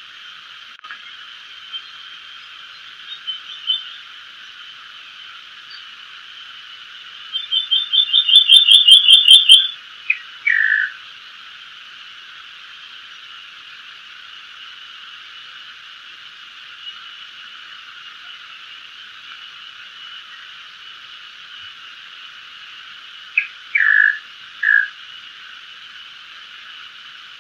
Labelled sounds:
Slaty-headed Tody-Flycatcher (Poecilotriccus sylvia)
- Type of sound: song